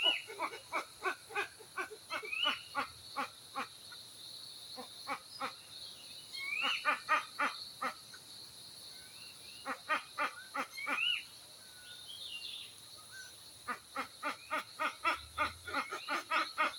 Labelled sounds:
Boat-billed Heron (Cochlearius cochlearius)
- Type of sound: song